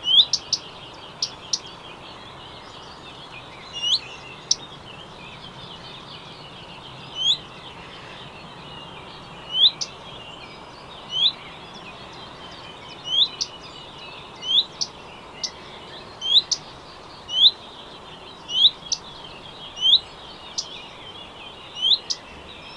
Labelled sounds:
Common Redstart (Phoenicurus phoenicurus)